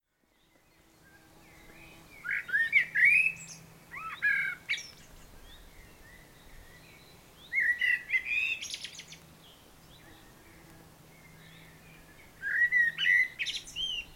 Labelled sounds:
Common Blackbird (Turdus merula)
- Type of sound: song
- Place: Naturpark Stromberg-Heuchelberg, Baden-Württemberg, Germany
- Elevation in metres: 300
- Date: 2016-04-17
- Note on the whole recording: Perched on top of a hut. Fruit orchard and vineyard